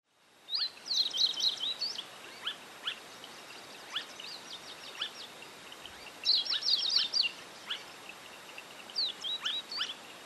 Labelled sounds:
Yellow-breasted Brushfinch (Atlapetes latinuchus)
- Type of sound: song
- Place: Belén, Nabón, Azuay, Ecuador
- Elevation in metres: 2900
- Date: 2019-11-02 08:30